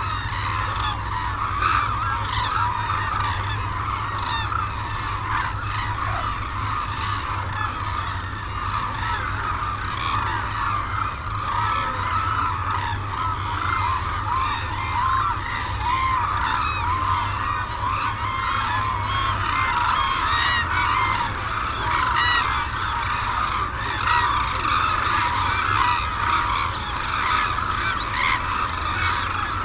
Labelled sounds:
Hooded Crane (Grus monacha)